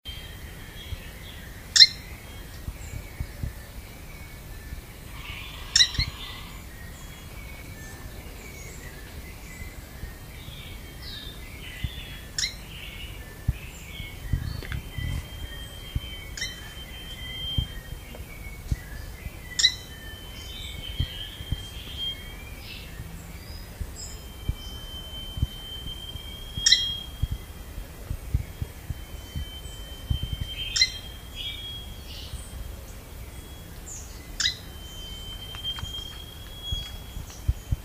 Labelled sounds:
Mouse-colored Tapaculo (Scytalopus speluncae)
- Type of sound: call
- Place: Serra dos Órgãos National Park - RJ, Brazil
- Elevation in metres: 1650
- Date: 2007-09-08 16:45
- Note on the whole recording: It's Scytalopus notorius